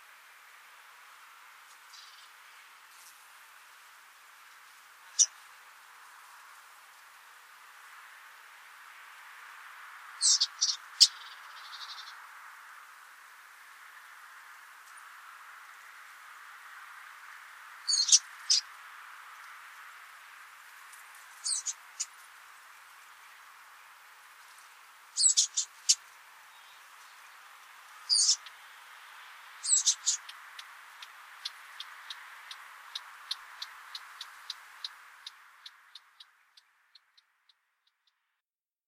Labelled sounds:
Eurasian Blackcap (Sylvia atricapilla)